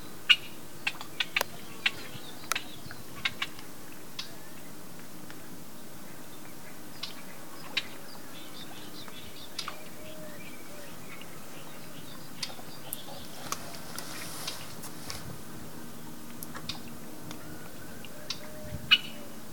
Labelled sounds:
Clamorous Reed Warbler (Acrocephalus stentoreus)
- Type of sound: call